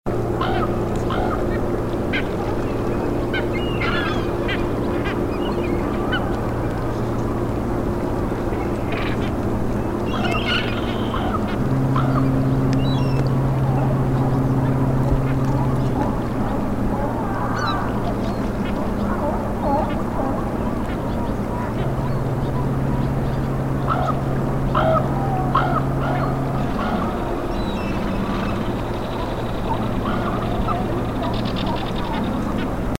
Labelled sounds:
Northern Raven (Corvus corax)
- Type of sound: call
- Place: Rocky Point Bird Observatory, Metchosin, Vancouver Island, BC, Canada
- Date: 2012-08-13 06:47